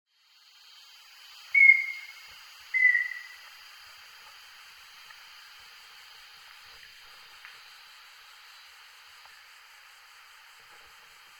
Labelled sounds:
Chestnut-backed Antbird (Poliocrania exsul)
- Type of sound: song
- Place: Pipeline Road, Panama
- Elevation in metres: 70
- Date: 2013-08-09